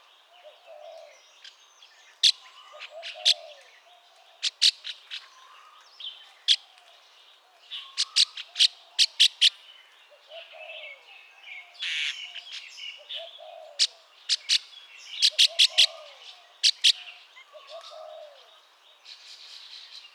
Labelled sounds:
White-shouldered Starling (Sturnia sinensis)
- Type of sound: call